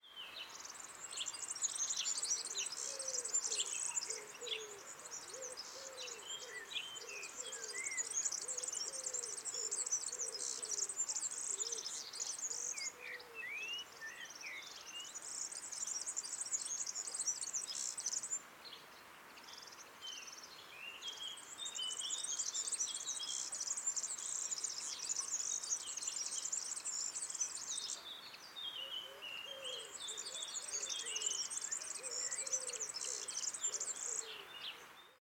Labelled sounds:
European Serin (Serinus serinus)
- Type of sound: song
- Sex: male
- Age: adult
- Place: Głogów (near Ruszowice), głogowski, Województwo dolnośląskie, Poland
- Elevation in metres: 100
- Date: 2022-05-02 19:10
- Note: suburb